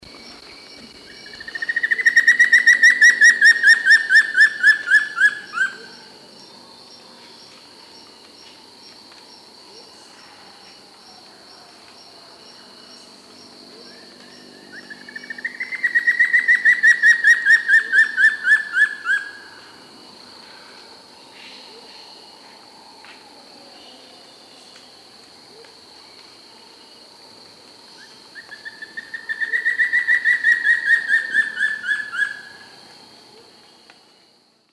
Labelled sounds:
Buff-throated Woodcreeper (Xiphorhynchus guttatus)
- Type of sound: song
- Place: Alta Floresta, Mato Grosso. Near Hotel Floresta Amazônica, Brazil
- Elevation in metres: 440
- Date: 2000-09-17 06:43
- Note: terra firme forest fragment